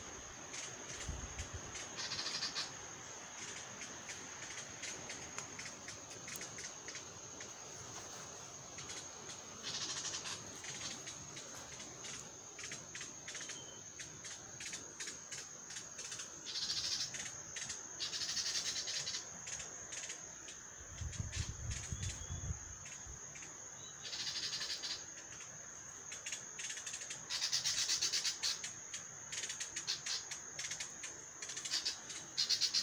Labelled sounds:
Bay Wren (Cantorchilus nigricapillus)
- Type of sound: call